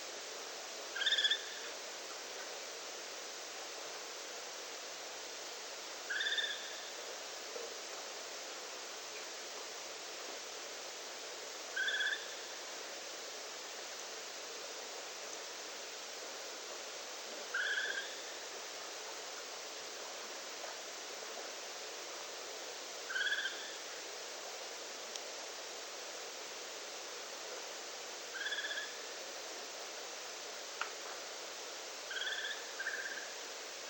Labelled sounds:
Northern Hawk-Owl (Surnia ulula)
- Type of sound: flight call
- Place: Straumsbukta SNI, Norway
- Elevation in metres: 10
- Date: 2015-02-04 04:00